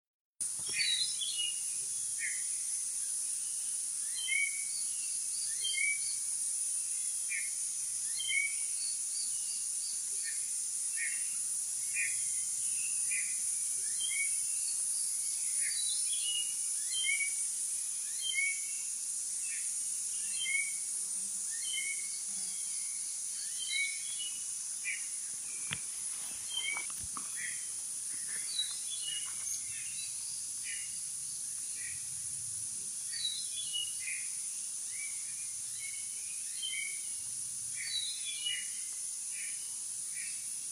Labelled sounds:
White-throated Thrush (Turdus assimilis)
- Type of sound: masl approx alarm call, call
- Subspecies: oblitus
- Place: Pocosol Station, Children´s Eternal Rainforest, Costa Rica
- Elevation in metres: 800
- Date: 2022-04-21 12:30